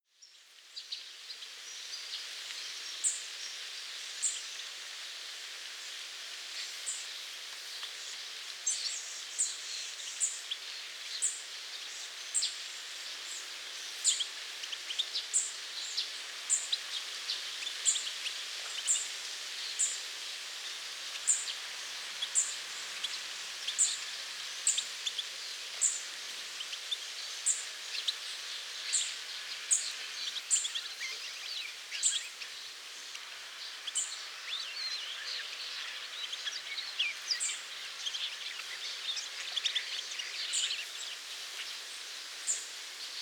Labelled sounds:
Hawfinch (Coccothraustes coccothraustes)
- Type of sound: call
- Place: Pusztaeldorado (near Tiszagyenda), Tiszafüred District, Jász-Nagykun-Szolnok, Hungary
- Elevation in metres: 80
- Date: 2021-07-08 6:59